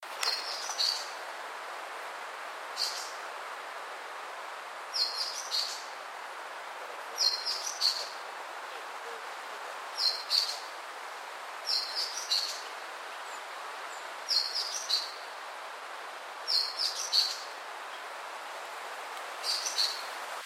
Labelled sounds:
Common Square-tailed Drongo (Dicrurus ludwigii)
- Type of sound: call
- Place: Flagstaff (near Ntsubane Forest Station), Transkei District, Eastern Cape, South Africa
- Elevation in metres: 240
- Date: 2018-03-21 09:30
- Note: Bird seen and heard calling from a coastal forest in late summer